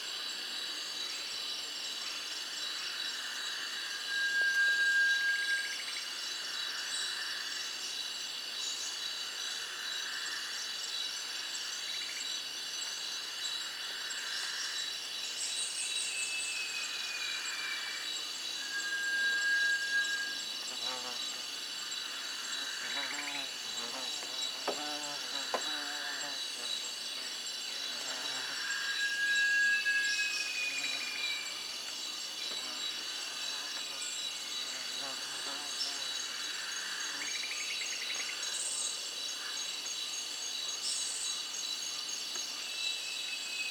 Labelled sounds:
Rail-babbler (Eupetes macrocerus)